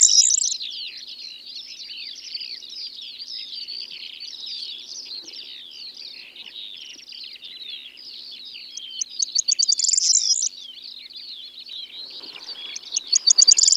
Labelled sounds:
Corn Bunting (Emberiza calandra)
- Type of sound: song